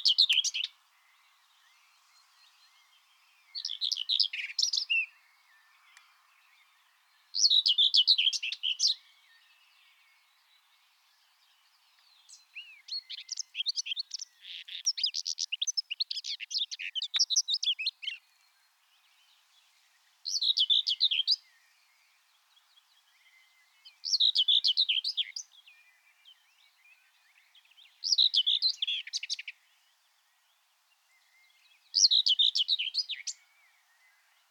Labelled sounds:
Common Whitethroat (Curruca communis)
- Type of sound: song